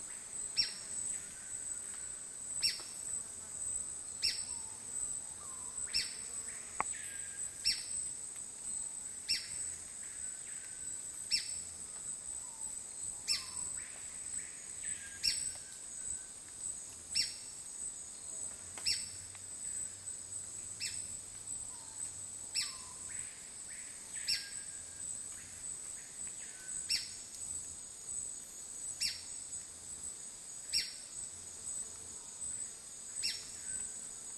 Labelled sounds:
White-crested Spadebill (Platyrinchus platyrhynchos)
- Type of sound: song
- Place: Saul, St Laurent Du Maroni, French Guiana
- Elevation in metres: 210
- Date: 2012-09-16 17:15
- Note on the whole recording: Distance to mic. 6m. Sentier Gors Arbres. Response by same individual to playback of XC114293